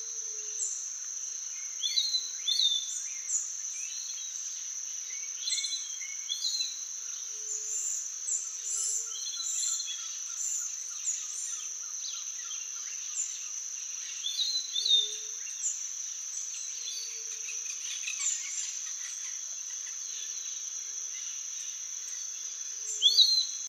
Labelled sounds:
Piratic Flycatcher (Legatus leucophaius)
- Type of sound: song